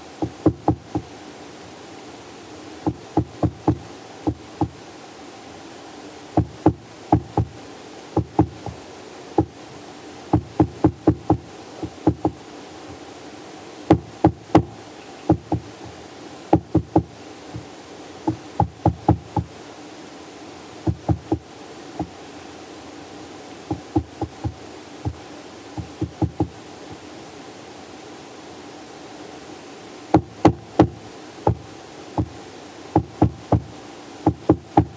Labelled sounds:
Black Woodpecker (Dryocopus martius)
- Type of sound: drumming